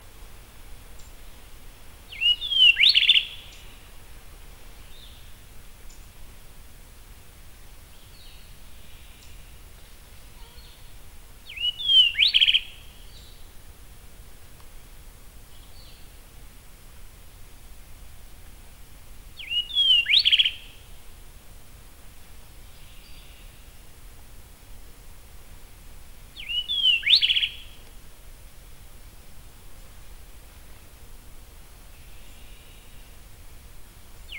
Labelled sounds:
Rufous-breasted Wren (Pheugopedius rutilus)
- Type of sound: song
- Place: Sabana de Piedra - Santa Maria road, Monagas, Venezuela
- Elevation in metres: 800
- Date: 2003-08-01 09:30
- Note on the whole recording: ID certainty 100%. (Archiv. tape 175 side A track 1 seq. A)